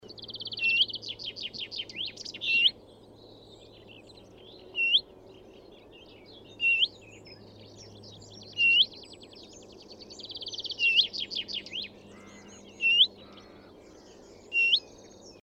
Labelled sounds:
Willow Warbler (Phylloscopus trochilus)
- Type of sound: call
- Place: Llandegla (near Llangollen), Denbighshire, Wales, United Kingdom
- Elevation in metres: 360
- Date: 2015-06-10 07:30